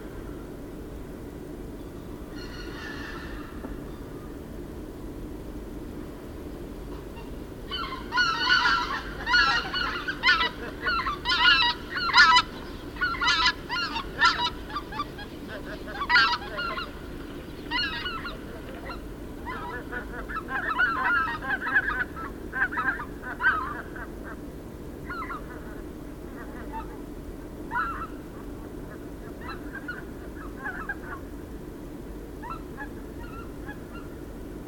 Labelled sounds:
Greater White-fronted Goose (Anser albifrons)
- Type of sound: nocturnal flight call